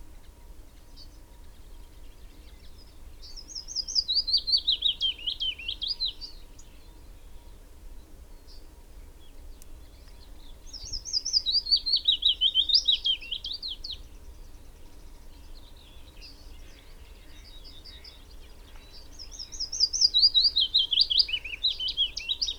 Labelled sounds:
Willow Warbler (Phylloscopus trochilus)
- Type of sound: song